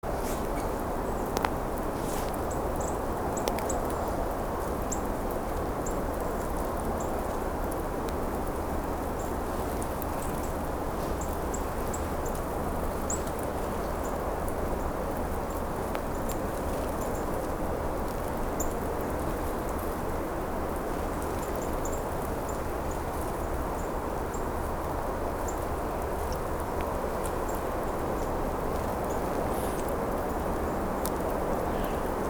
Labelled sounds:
Eurasian Nuthatch (Sitta europaea)
- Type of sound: call
- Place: Cheboksary, gorod Cheboksary, Chuvashia, Russian Federation
- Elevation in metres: 150
- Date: 2014-01-10 13:00